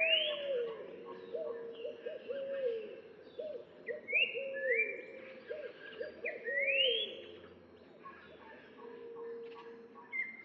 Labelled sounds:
Red-billed Pigeon (Patagioenas flavirostris)
- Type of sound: song